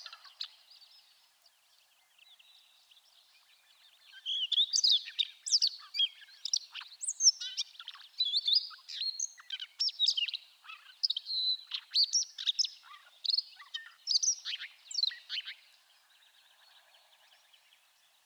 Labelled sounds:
Siberian Rubythroat (Calliope calliope)
- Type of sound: song